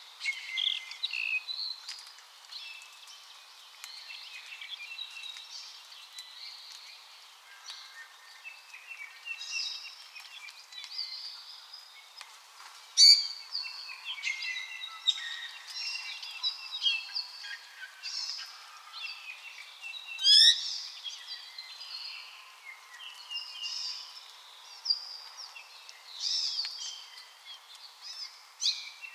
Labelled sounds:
Apapane (Himatione sanguinea)
- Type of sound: call